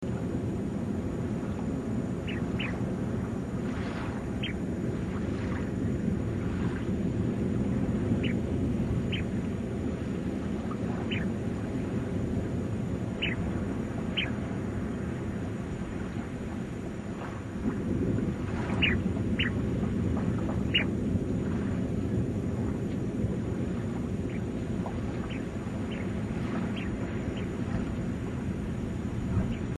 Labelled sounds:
Collared Plover (Charadrius collaris)
- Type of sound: call
- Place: Laguna de José Ignacio, Maldonado, Uruguay
- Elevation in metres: 00
- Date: 2008-06-12 16:15